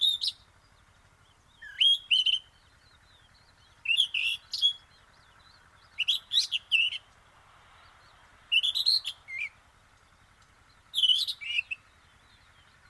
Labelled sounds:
Rufous-tailed Scrub Robin (Cercotrichas galactotes)
- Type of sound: song